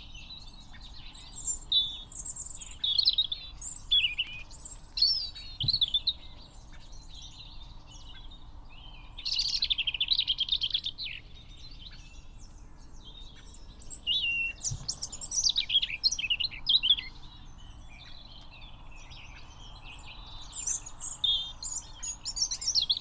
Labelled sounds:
European Robin (Erithacus rubecula)
- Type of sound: song